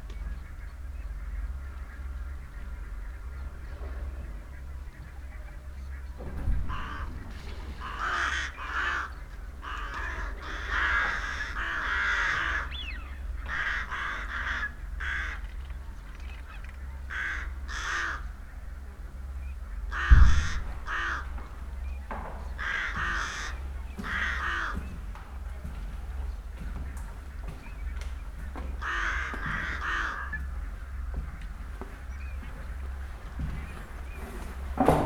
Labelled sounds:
Rook (Corvus frugilegus)